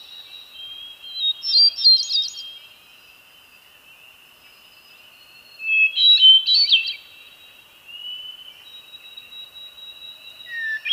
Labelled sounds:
Hermit Thrush (Catharus guttatus)
- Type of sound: song